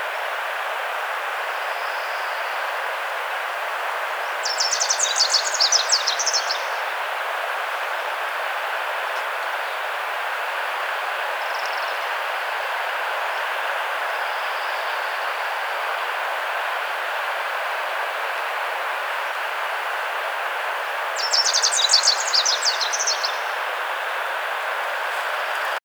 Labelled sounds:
Rufous-crowned Sparrow (Aimophila ruficeps)
- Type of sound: song